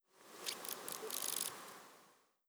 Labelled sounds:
Oedipoda caerulescens
- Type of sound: courtship song
- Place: Sournia, Pyrénées-Orientales, Occitanie, France
- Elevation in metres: 800
- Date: 2023-11-05 13:10
- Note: High-pass filtered. mixpre3 + 53cm MS parabolic (stereo)